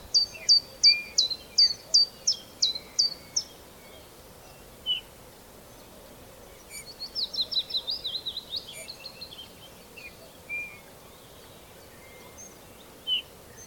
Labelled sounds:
Eurasian Bullfinch (Pyrrhula pyrrhula)
- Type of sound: song